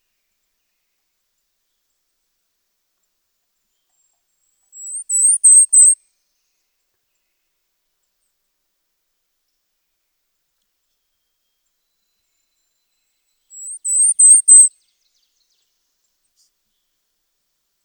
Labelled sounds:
Cape May Warbler (Setophaga tigrina)
- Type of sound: song